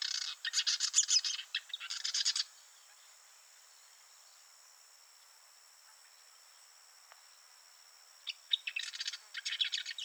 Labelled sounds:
Marsh Wren (Cistothorus palustris)
- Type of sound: subsong